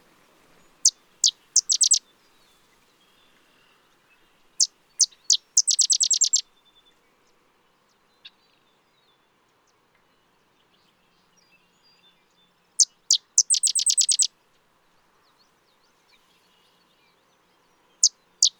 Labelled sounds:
Sedge Wren (Cistothorus stellaris)